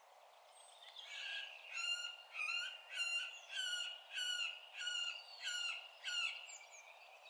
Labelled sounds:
Middle Spotted Woodpecker (Dendrocoptes medius)
- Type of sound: song
- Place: Königs Wusterhausen, Tiergarten (near Königs Wusterhausen), Brandenburg, Germany
- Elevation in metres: 40
- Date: 2020-03-21 06:47